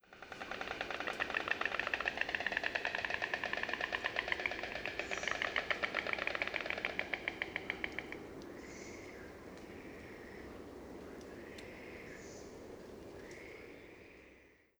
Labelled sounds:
White Stork (Ciconia ciconia)
- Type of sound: song
- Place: Arrondissement de Bernay (near Foulbec), Eure, Normandie, France
- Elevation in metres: 0
- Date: 2022-05-16 22:32